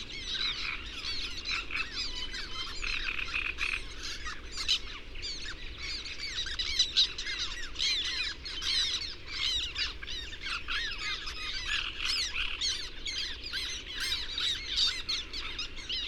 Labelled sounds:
Black Tern (Chlidonias niger)